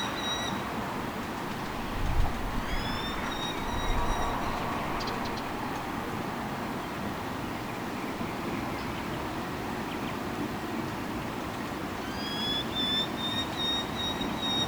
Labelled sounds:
Eurasian Hobby (Falco subbuteo)